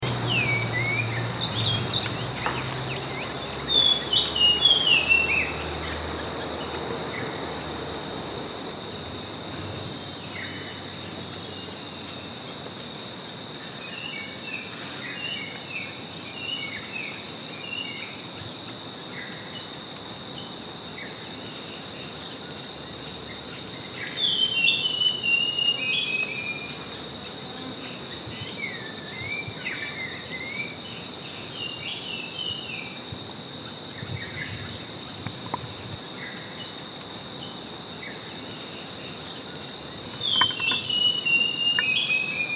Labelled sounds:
Streak-breasted Fantail (Rhipidura dedemi)
- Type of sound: song
- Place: Seram: Trans Seram Highway, top of pass, Indonesia
- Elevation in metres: 1200
- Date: 2012-08-25 09:00
- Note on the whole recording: This would seem to be a shorter version of the song, without introductory notes (unless these are just inaudible due to distance). Bird not seen